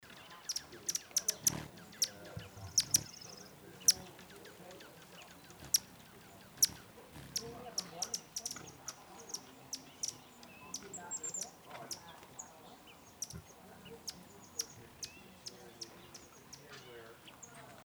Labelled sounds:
Rivoli's Hummingbird (Eugenes fulgens)
- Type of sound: flight call
- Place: Madera Canyon, Santa Cruz Co., Arizona, United States
- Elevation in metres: 1500
- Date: 2018-01-15 18:04